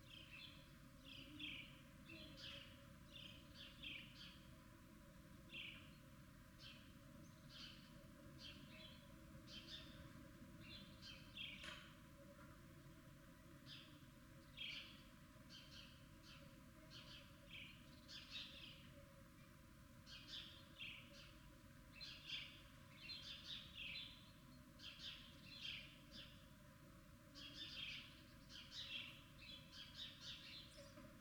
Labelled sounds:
House Sparrow (Passer domesticus)